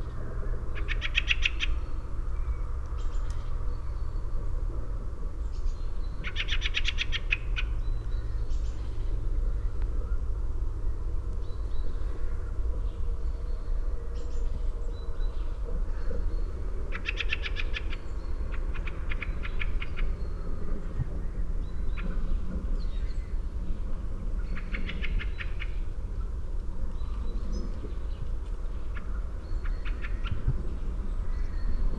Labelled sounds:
Fieldfare (Turdus pilaris)